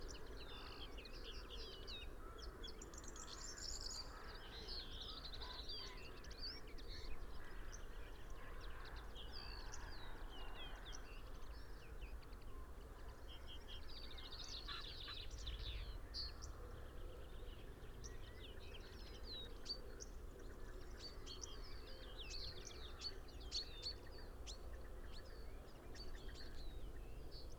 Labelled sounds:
Corn Bunting (Emberiza calandra)
- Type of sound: call, song
- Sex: male
- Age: adult
- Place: Ryedale District (near West Lutton), North Yorkshire, England, United Kingdom
- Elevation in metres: 100
- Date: 2021-04-04 07:09
- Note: Corn bunting song ... call ... dpa 4060s in parabolic to MixPre3 ... not edited ... background noise